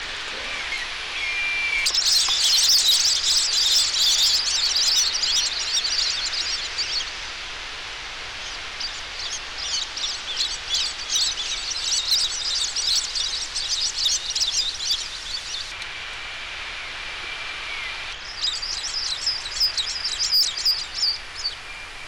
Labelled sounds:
White-collared Swift (Streptoprocne zonaris)
- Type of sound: ID certainty 100%. (Archiv. tape 104 side A track 45 seq. B)